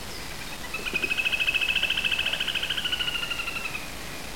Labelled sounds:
Little Grebe (Tachybaptus ruficollis)
- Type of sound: song
- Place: Ringsted, Ringsted Municipality, Region Zealand, Denmark
- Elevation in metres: 30
- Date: 2022-05-03 20:39